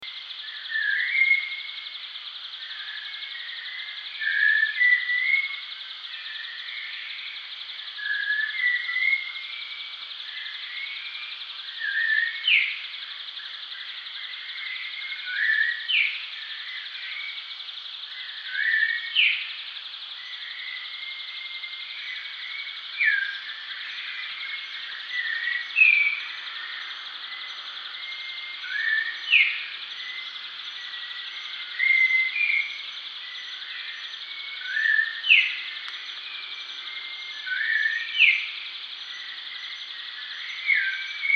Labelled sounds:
White-chested Alethe (Chamaetylas fuelleborni)
- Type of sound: song
- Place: Amani Mountain Reserve, Tanga, Tanzania
- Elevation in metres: 1100
- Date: 2017-10-16 05:43